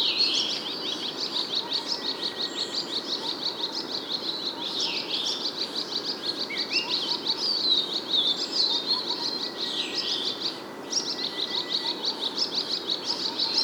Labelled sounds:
Taiwan Yuhina (Yuhina brunneiceps)
- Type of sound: call
- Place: Nanheng, Taiwan
- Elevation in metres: 2100
- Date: 2020-06-17 07:30